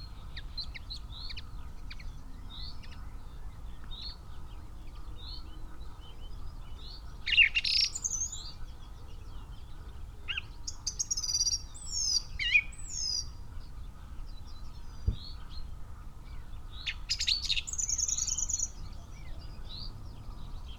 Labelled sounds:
Song Thrush (Turdus philomelos)
- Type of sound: song